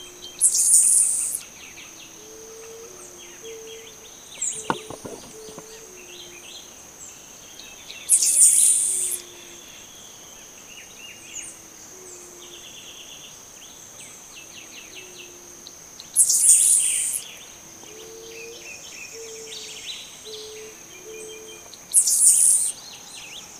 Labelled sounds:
Black-faced Grassquit (Melanospiza bicolor)
- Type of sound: song
- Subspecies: marchii
- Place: Mandeville, Manchester, Jamaica
- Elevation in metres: 650
- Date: 2010-04-17 07:38